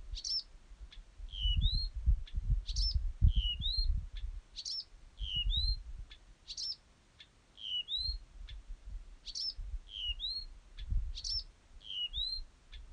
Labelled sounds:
Blyth's Reed Warbler (Acrocephalus dumetorum)
- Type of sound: song